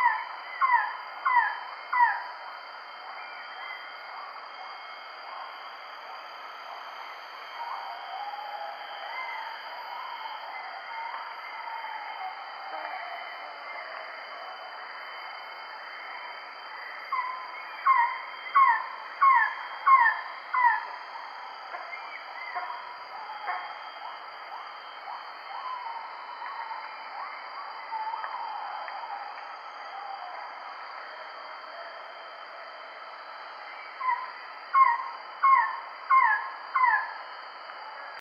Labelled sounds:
Red-naped Trogon (Harpactes kasumba)
- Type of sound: song